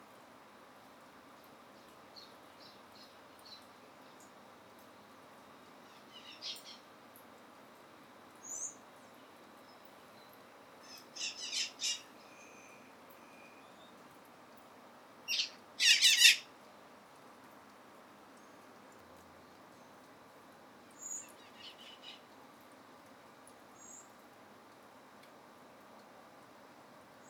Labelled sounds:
White-fronted Amazon (Amazona albifrons)
- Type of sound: flight call
- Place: El Progreso, Yoro, Honduras
- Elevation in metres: 30
- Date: 2020-03-30 06:00